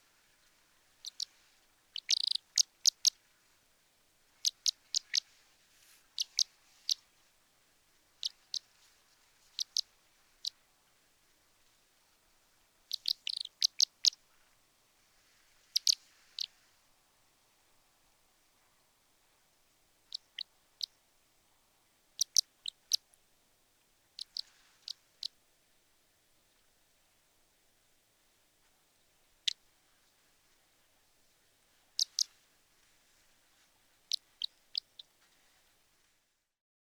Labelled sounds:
Craveri's Murrelet (Synthliboramphus craveri)
- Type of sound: call